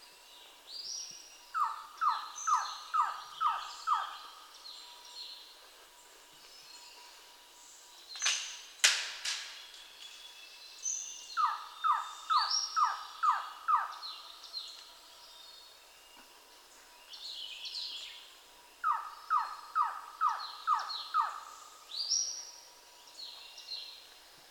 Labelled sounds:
Mountain Trogon (Trogon mexicanus)
- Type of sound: song